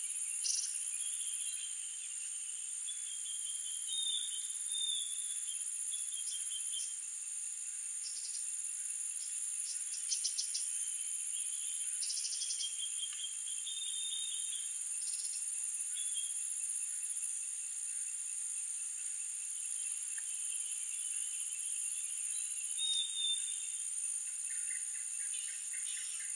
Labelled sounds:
Green Hylia (Hylia prasina)